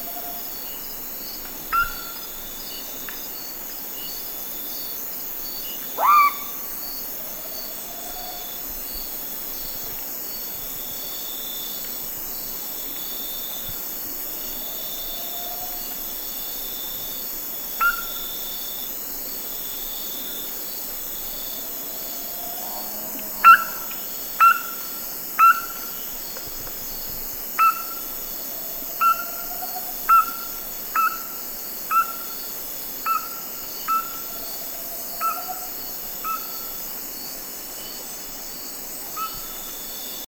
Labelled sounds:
Short-tailed Nighthawk (Lurocalis semitorquatus)
- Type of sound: canto